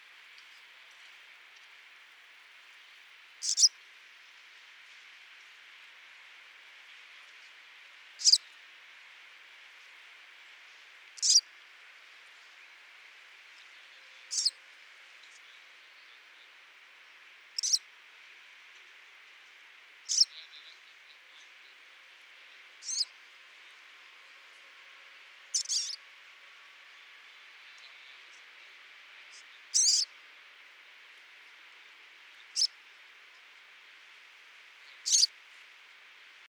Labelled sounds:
European Serin (Serinus serinus)
- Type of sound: call